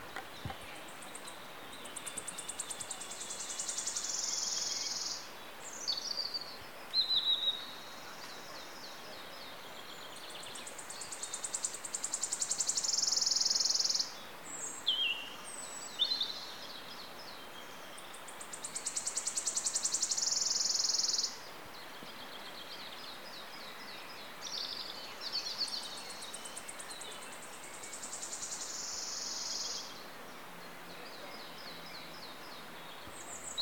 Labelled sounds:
Wood Warbler (Phylloscopus sibilatrix)
- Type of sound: anthropogenic:, song
- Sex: male
- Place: Wyre Forest, Worcestershire, England, United Kingdom
- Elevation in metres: 80
- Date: 2021-06-19 12:00
- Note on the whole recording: The Wyre Forest is one of the largest areas of semi-natural (partially unmanaged) woodland in the UK measuring 26.34 square kilometres. No modifications were made to this recording of a spring male bird observed song flighting in the lower branches of oak trees in an area of open woodland in its breeding territory